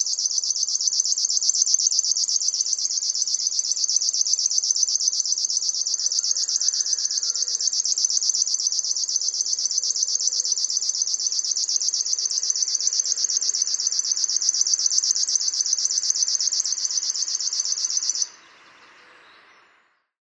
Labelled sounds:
River Warbler (Locustella fluviatilis)
- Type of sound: song